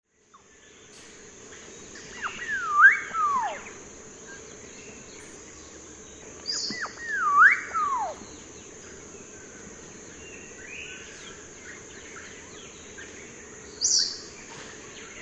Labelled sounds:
Mao (Gymnomyza samoensis)
- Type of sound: song
- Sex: male
- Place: Upolu, Lake Lanoto'o, Western Samoa
- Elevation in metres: 650
- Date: 2012-07-06 08:17
- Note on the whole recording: Partner of XC 110430. -used:no